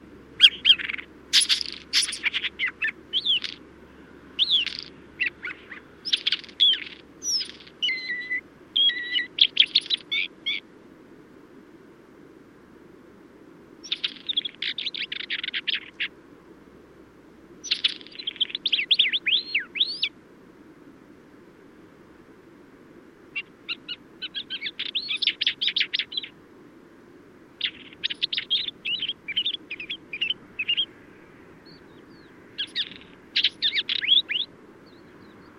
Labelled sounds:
Isabelline Wheatear (Oenanthe isabellina)
- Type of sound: song
- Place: Gilazi - Khizi road, Azerbaijan
- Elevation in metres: 500
- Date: 2012-03-21 10:15
- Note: Male singing perched on telephone wire